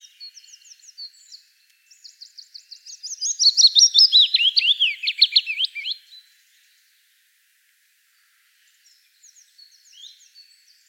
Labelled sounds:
Willow Warbler (Phylloscopus trochilus)
- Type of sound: song
- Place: Augsburg, Bavarian Swabia, Bavaria, Germany
- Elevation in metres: 500
- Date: 2013-04-26 08:00
- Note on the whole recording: in mixed forest - bird was perched in top of tree by sunshine weather